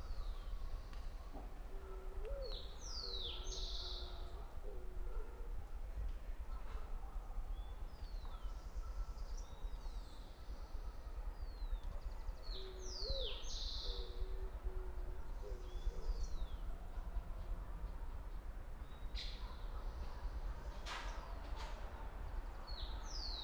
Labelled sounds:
Eared Dove (Zenaida auriculata)
- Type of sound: song